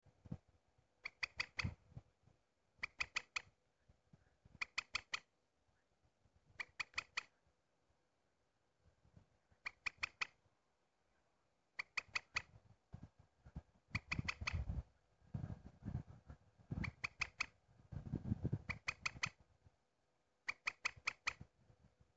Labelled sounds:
Common Moorhen (Gallinula chloropus)
- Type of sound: call
- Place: Triengen, Sursee, Luzern, Switzerland
- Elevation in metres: 480
- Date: 2017-05-30 22:30
- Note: Calling during minutes on the bank of a small river (meadows, bushes) in the nigth